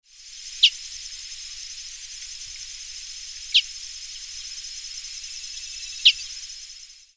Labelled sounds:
Rusty-collared Seedeater (Sporophila collaris)
- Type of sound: song
- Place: Isla Irupe, San Javier, Santa Fe, Argentina
- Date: 2006-12-15